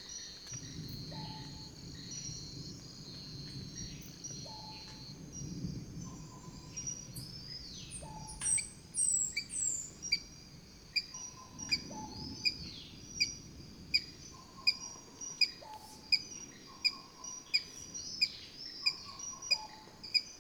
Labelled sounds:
Rufous-headed Ground Roller (Atelornis crossleyi)
- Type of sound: song